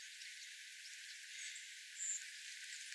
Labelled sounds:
Eyebrowed Thrush (Turdus obscurus)
- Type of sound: flight call
- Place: Lampedusa e Linosa (near Linosa), Free municipal consortium of Agrigento, Sicily, Italy
- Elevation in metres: 20
- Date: 2023-10-27 09:40